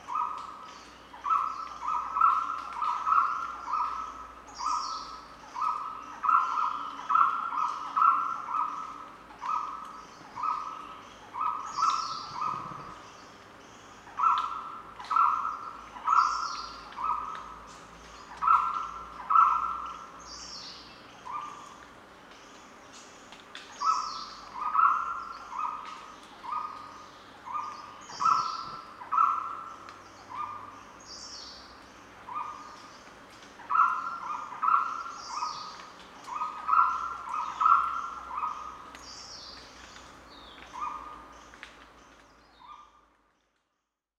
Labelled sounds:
Golden-throated Barbet (Psilopogon franklinii)
- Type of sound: song